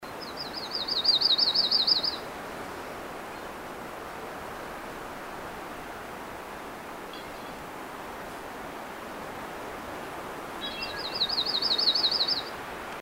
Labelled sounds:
Myrtle Warbler (Setophaga coronata)
- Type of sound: song
- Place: Appalachian Trail, near Clingman's Dome, North Carolina, United States
- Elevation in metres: 2000
- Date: 2013-06-12 14:30
- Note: I cut out a few phrases from a Hermit Thrush. I used playback of XC138277 of the same bird